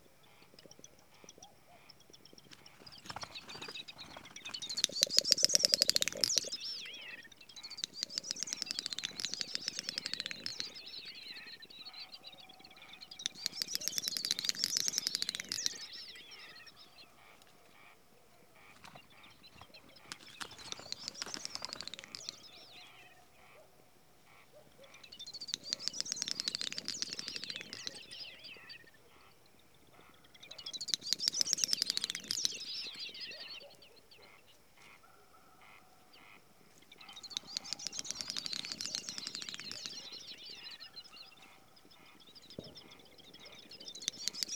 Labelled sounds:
Great Snipe (Gallinago media)